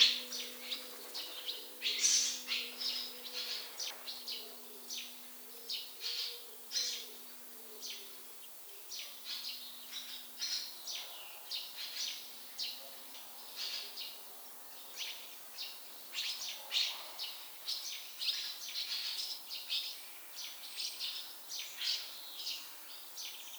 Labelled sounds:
Barn Swallow (Hirundo rustica)